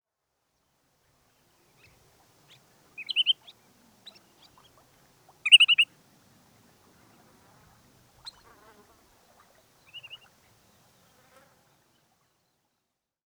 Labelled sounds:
Terek Sandpiper (Xenus cinereus)
- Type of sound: call, flight call
- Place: Jiuduansha Wetland National Nature Reserve, Shanghai, China
- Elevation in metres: 0
- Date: 2023-09-07 17:18